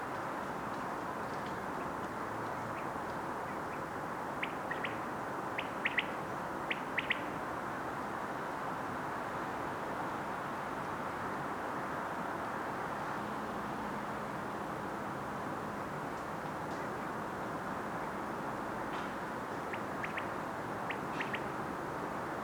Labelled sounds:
Common Quail (Coturnix coturnix)
- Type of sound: flight call, nocturnal flight call, song
- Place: Savigny-sur-Orge, Essonne, Île-de-France, France
- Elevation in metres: 50
- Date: 2019-05-26 01:56
- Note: Singing in flight. Nocturnal migration